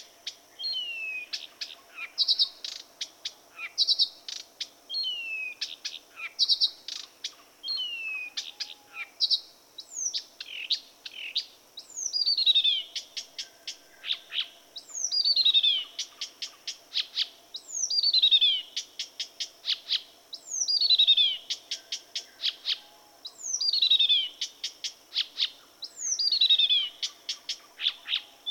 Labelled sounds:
Blyth's Reed Warbler (Acrocephalus dumetorum)